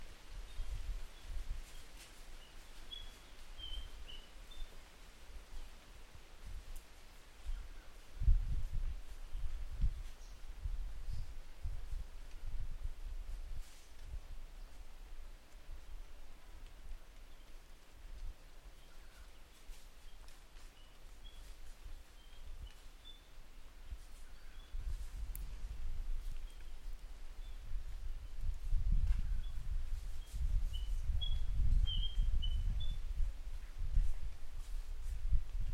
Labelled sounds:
Northern Fantail (Rhipidura rufiventris)
- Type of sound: song
- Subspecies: tenkatei
- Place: Daurendale, Roti island, Nusa Tenggara, Indonesia
- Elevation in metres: 10
- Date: 2009-08-09 09:00
- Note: Distinctive song